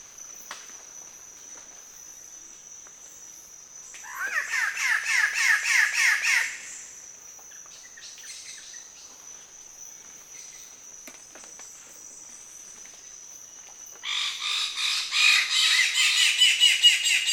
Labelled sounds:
Standardwing (Semioptera wallacii)
- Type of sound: song